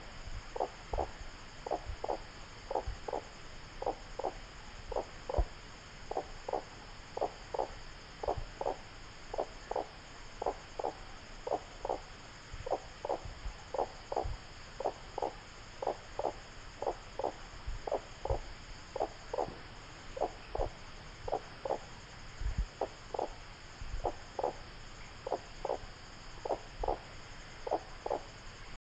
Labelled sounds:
Rote Boobook (Ninox rotiensis)
- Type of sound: song
- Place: Rote island, Kabupaten Rote Ndao, Nusa Tenggara Timur, Indonesia
- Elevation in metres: 30
- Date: 2013-12-15 19:04
- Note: Distinct Ninox described as a new species meanwhile (Gwee et al. 2016) A pair of which one kept calling for more than 20'. This recording is ca. 5' after playback